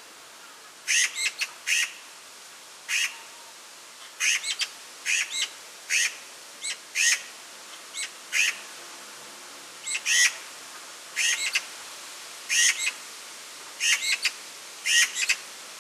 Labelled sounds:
Eurasian Magpie (Pica pica)